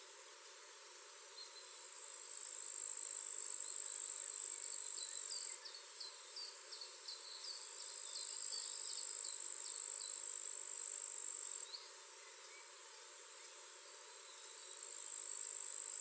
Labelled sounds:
Common Chiffchaff (Phylloscopus collybita)
- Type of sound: song